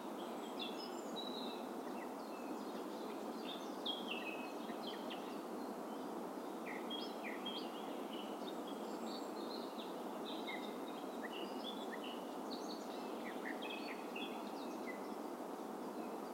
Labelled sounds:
Eurasian Blackcap (Sylvia atricapilla)
- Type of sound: song